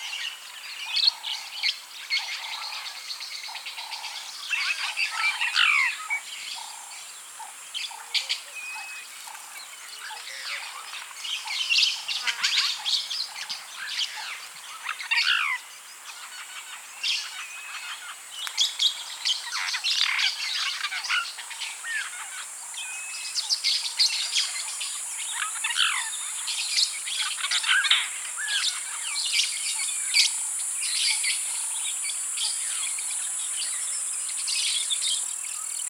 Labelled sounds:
Ashy Starling (Lamprotornis unicolor)
- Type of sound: song